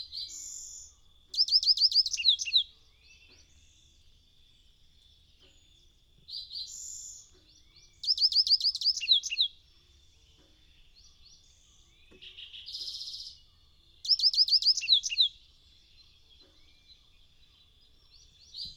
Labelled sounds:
Yellow-eyed Junco (Junco phaeonotus)
- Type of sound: song